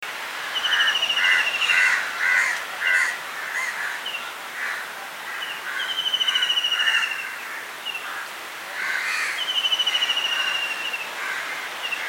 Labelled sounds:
White-throated Kingfisher (Halcyon smyrnensis)
- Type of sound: alarm call, call, song
- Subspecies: fusca
- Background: House Crow (Corvus splendens)
- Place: Odayam, Varkala, Kerala, India
- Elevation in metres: 0
- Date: 2006-02-06
- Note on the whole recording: Terminating in what sounds like 2 birds in a chase